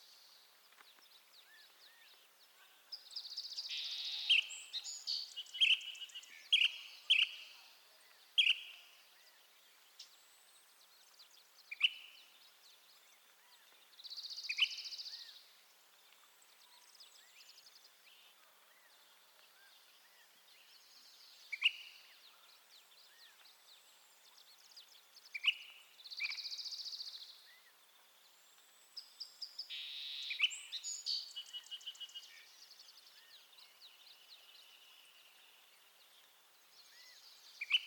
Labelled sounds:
Ash-throated Flycatcher (Myiarchus cinerascens)
- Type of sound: call